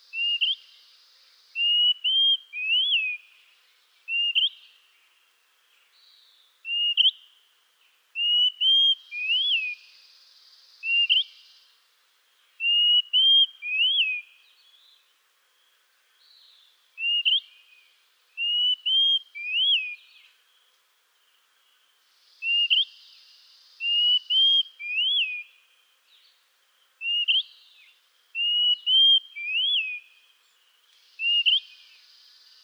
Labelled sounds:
Greater Pewee (Contopus pertinax)
- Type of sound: song